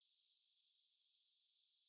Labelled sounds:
Redwing (Turdus iliacus)
- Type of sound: nocturnal flight call
- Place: Santander, Cantabria, Cantabria, Spain
- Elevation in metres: 30
- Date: 2020-03-25 02:30